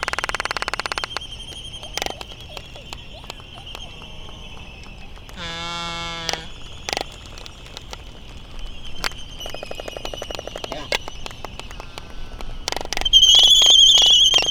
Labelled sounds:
Laysan Albatross (Phoebastria immutabilis)